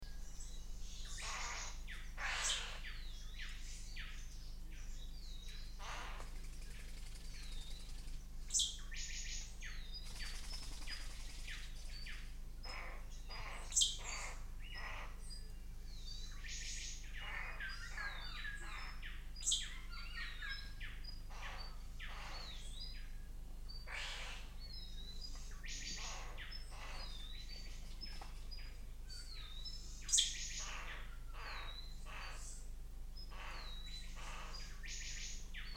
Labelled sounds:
Lesser Melampitta (Melampitta lugubris)
- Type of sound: call
- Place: Kumul Lodge, Enga province, Papua New Guinea
- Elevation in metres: 2800
- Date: 2019-07-26 12:30